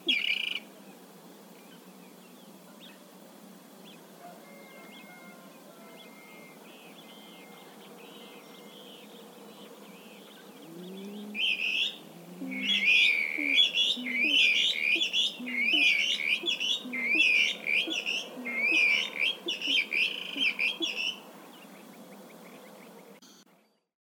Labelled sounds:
Plumbeous Rail (Pardirallus sanguinolentus)
- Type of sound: song